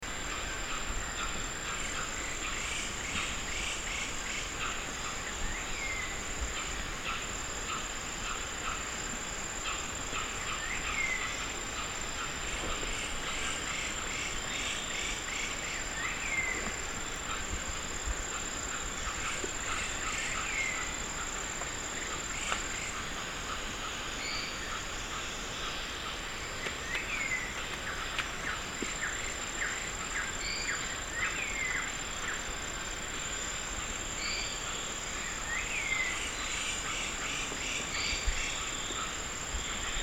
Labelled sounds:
McConnell's Flycatcher (Mionectes macconnelli)
- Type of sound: call
- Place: Pacajá, Pacajá, Pará, Brazil
- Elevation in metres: 110
- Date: 2015-01-27 08:00